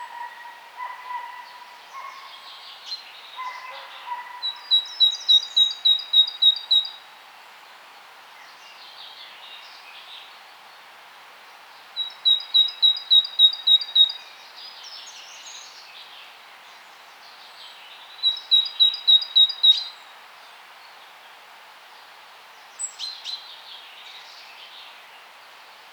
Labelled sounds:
Great Tit (Parus major)